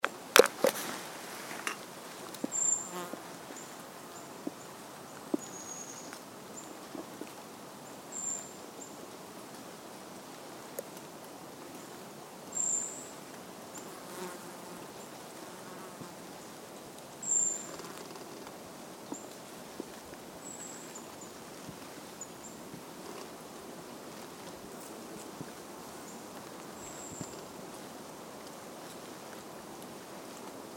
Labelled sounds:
Brown Creeper (Certhia americana)
- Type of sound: call
- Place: Dryden (near Freeville), Tompkins County, New York, United States
- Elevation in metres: 440
- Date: 2021-04-10 13:30
- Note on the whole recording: A couple of birds were creeping up and down and flying could hear some of the creeping sounds and wing whir